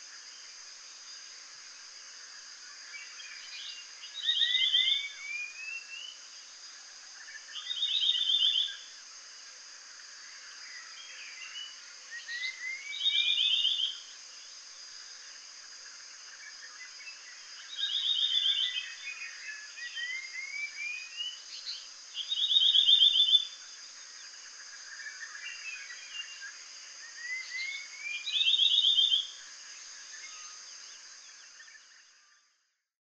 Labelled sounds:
Red-bellied Paradise Flycatcher (Terpsiphone rufiventer)
- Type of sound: song